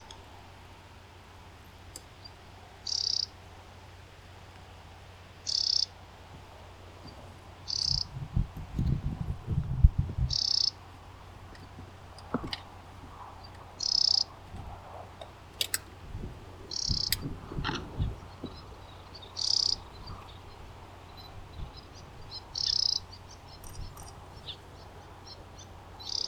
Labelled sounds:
Delicate Prinia (Prinia lepida)
- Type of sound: call
- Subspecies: lepida
- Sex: male
- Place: Dammam, Dammam, Eastern Province, Saudi Arabia
- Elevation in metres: 0
- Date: 2022-04-07 08:00
- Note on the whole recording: First of five singing males recorded at this site. This is the contact call